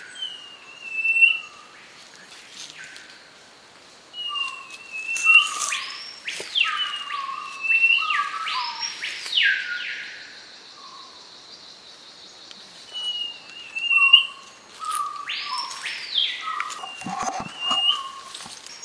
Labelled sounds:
Cinereous Mourner (Laniocera hypopyrra)
- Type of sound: song
- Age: adult
- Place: Reserva Natural da Vale - Linhares, Espirito Santo, Brazil
- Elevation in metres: 70
- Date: 2019-10-19 7:16